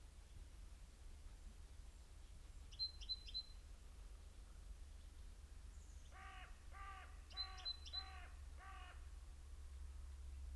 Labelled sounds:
Great Tit (Parus major)
- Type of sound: call